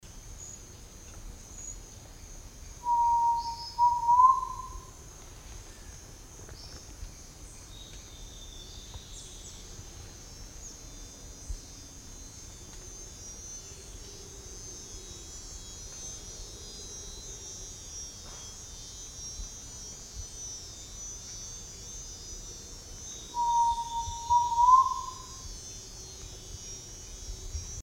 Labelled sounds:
Red-legged Tinamou (Crypturellus erythropus)
- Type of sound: song
- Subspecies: erythropus
- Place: Surama Ecolodge, Guyana
- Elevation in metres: 100
- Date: 2012-01-12 11:00
- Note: trip report